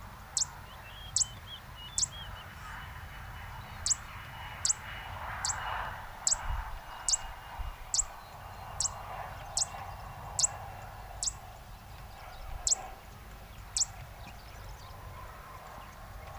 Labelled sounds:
Zitting Cisticola (Cisticola juncidis)